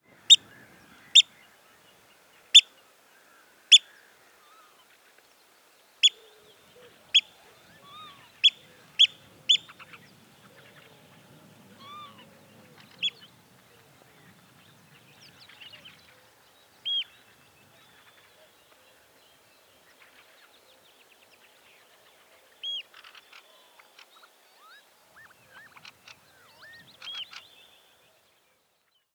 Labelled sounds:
Eurasian Oystercatcher (Haematopus ostralegus)
- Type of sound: alarm call, call
- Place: Säräisniemi, Vaala, Kainuu, Finland
- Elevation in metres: 130
- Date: 2022-05-24 05:42